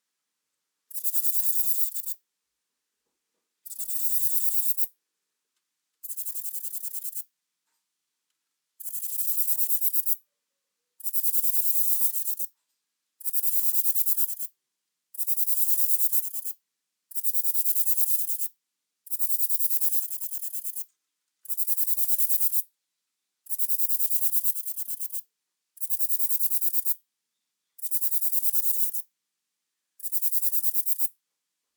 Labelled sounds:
Catalan Saddle Bush-cricket (Sorapagus catalaunicus)